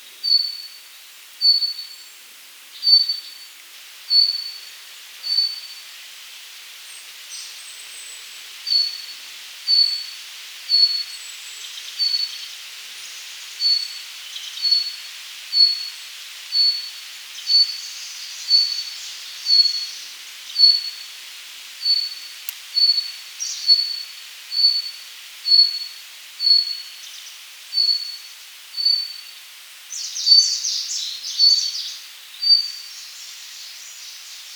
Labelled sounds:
Common Chaffinch (Fringilla coelebs)
- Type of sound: call
- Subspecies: coelebs
- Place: Mtskheta-Mtianeti, Georgia
- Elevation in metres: 1500
- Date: 2019-06-06 12:30
- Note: Caucasian type "rain call"